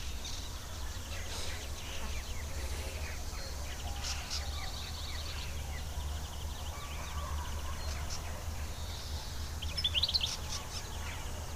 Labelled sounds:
European Goldfinch (Carduelis carduelis)